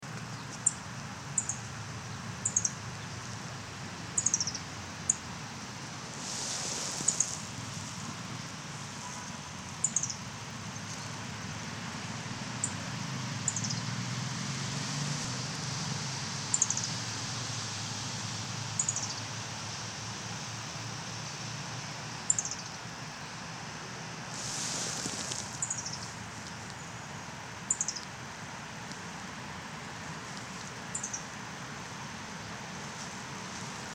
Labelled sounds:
Yellow-throated Bunting (Emberiza elegans)
- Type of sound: call
- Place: Shahe, Beijing, China
- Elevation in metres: 40
- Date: 2022-10-07 10:00